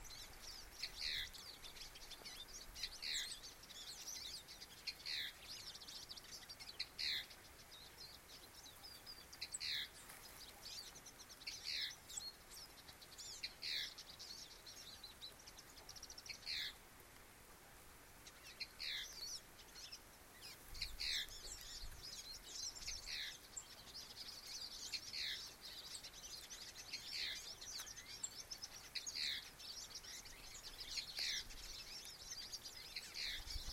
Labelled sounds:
White-browed Tapaculo (Scytalopus superciliaris)
- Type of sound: song
- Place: KM77.7 on Ruta 307, c.16km above Tafi del Valle, Tucuman, Argentina
- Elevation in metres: 2900
- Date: 2011-10-26 13:08
- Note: After playback. Distance to mic. 20m, seen